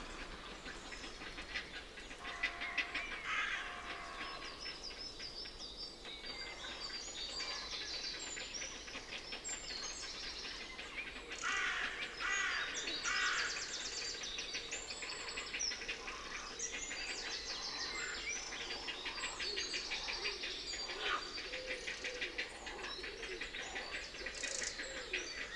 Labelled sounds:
Grey Heron (Ardea cinerea)